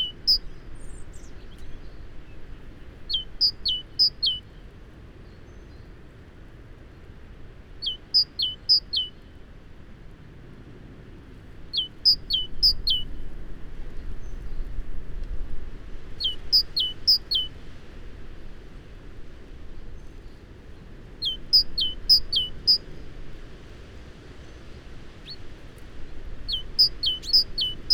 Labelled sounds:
Great Tit (Parus major)
- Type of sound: song